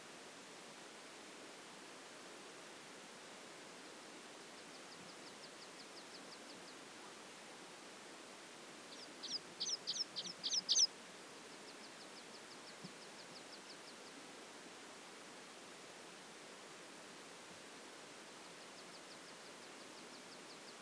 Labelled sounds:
Water Pipit (Anthus spinoletta)
- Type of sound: song